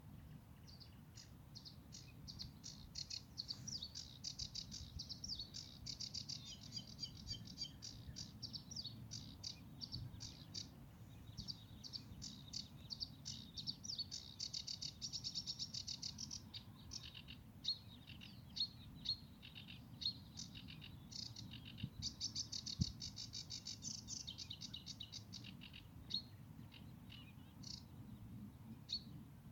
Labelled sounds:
Sedge Warbler (Acrocephalus schoenobaenus)
- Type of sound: song
- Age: adult
- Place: Purolahti, Helsinki, Uusimaa, Finland
- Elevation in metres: 0
- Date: 2020-05-18 00:30